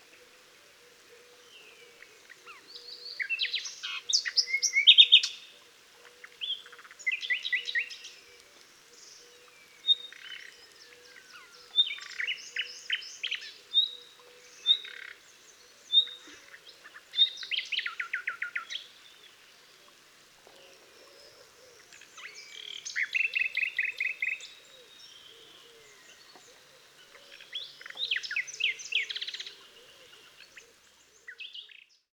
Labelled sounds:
Common Nightingale (Luscinia megarhynchos)
- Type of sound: song